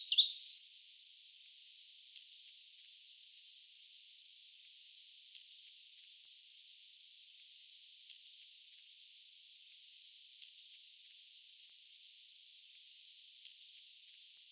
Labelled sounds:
Souimanga Sunbird (Cinnyris sovimanga)
- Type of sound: song